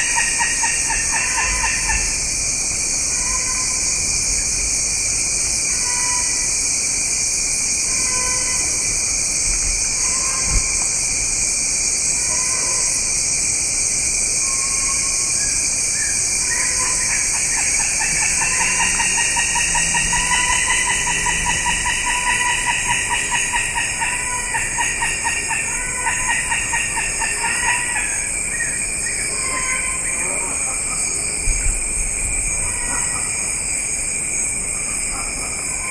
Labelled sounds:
Invisible Rail (Habroptila wallacii)
- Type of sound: alarm call